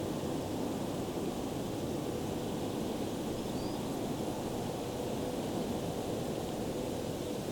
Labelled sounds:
Common Sandpiper (Actitis hypoleucos)
- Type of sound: nocturnal flight call
- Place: Moeskroen, Henegouwen, Waals Gewest, Belgium
- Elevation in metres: 30
- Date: 2020-05-12 01:21